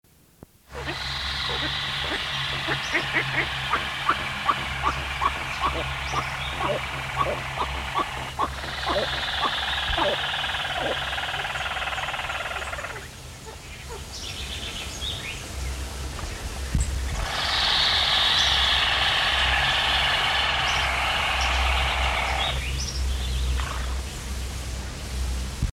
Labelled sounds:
White-throated Crake (Laterallus albigularis)
- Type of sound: call
- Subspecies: albigularis
- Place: Laguna de Pedro Palo, Tena, Cundinamarca, Colombia
- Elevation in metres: 2200
- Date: 2000-03-18 13:31